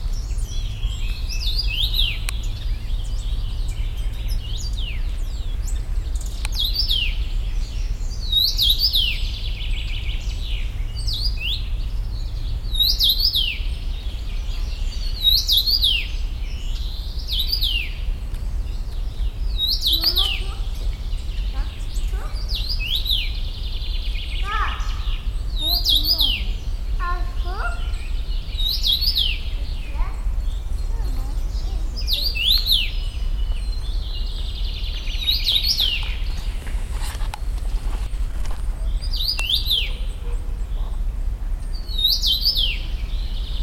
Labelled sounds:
Common Rosefinch (Carpodacus erythrinus)
- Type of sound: song
- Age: juvenile
- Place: Palangos miesto savivaldybė (near Palanga), Palangos miesto savivaldybė, Klaipėda County, Lithuania
- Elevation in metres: 10
- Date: 2014-06-04 14:57
- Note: Conifer woodland, planted; canopy at some 30-35 m. Undergrowth with other native plants not dense. Behind beach dunes. Juvenile or Immature, if females do not sing then a male. After playback